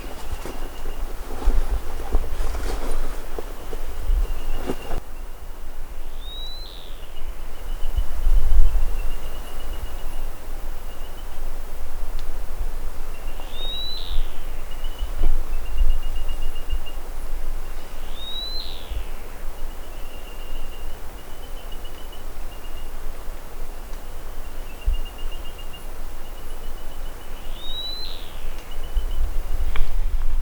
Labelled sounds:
Swallow-tailed Nightjar (Uropsalis segmentata)
- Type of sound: song